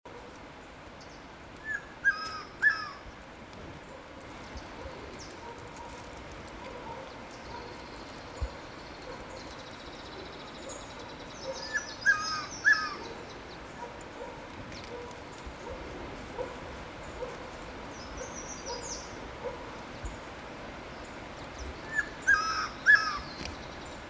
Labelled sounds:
Chestnut-crowned Antpitta (Grallaria ruficapilla)
- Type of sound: song
- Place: Bosque Cachil, Peru
- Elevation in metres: 2400
- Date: 2010-07-14 09:00
- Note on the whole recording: natural song recorded in open semi-humid scrub